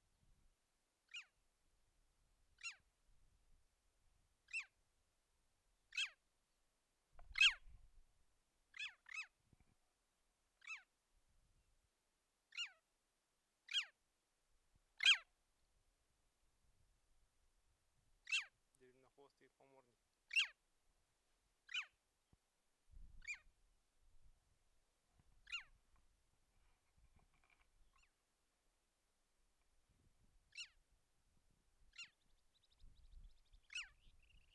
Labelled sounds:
Long-tailed Jaeger (Stercorarius longicaudus)
- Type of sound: call